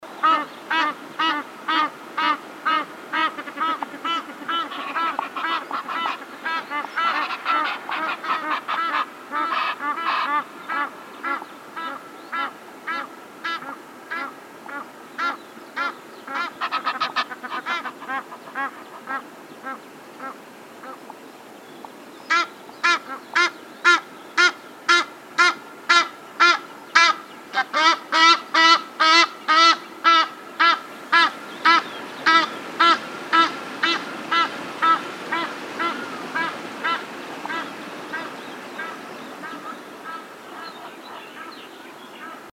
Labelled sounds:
Egyptian Goose (Alopochen aegyptiaca)
- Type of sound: call
- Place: Houdenbek Farm campsite, Breede River DC, Cape Winelands, Western Cape, South Africa
- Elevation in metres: 1000
- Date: 2019-10-22 05:35